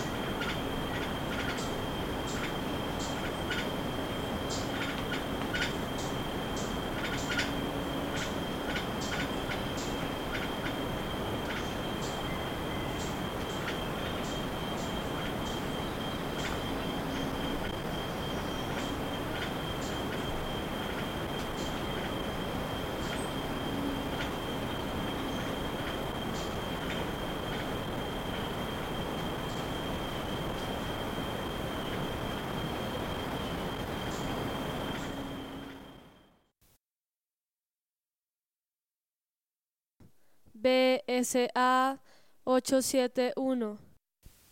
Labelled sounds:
Gorgeted Wood Quail (Odontophorus strophium)
- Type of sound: call